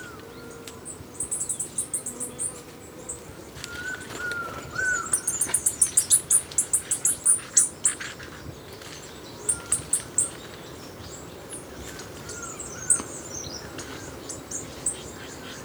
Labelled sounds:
Black-capped Hemispingus (Kleinothraupis atropileus)
- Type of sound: song
- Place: Cresta San Lorenzo, Amazonas, Peru
- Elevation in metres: 3100
- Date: 2022-11-17 08:30